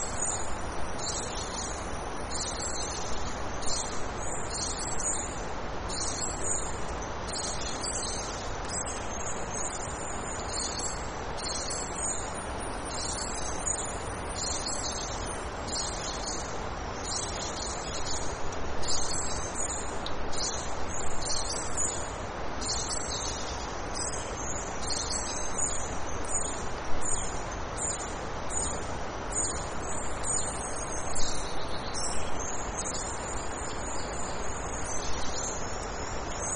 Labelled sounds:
Ochre-breasted Tanager (Chlorothraupis stolzmanni)